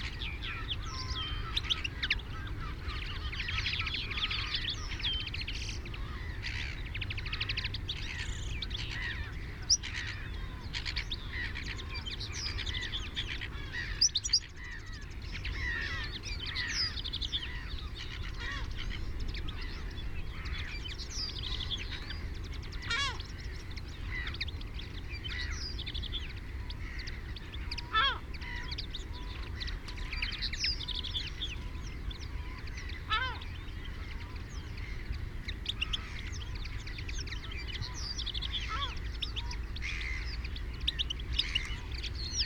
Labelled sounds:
Common Linnet (Linaria cannabina)